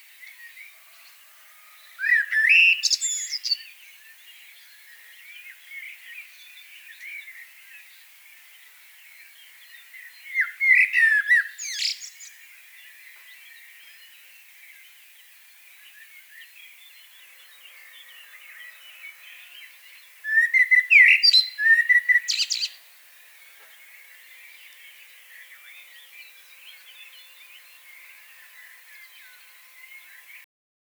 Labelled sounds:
Common Blackbird (Turdus merula)